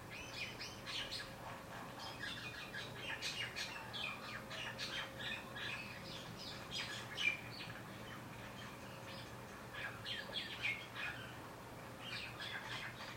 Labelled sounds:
Common Myna (Acridotheres tristis)